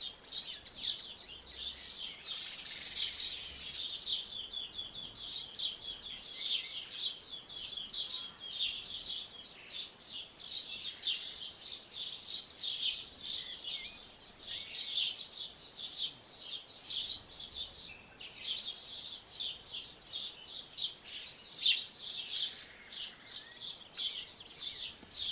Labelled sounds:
House Sparrow (Passer domesticus)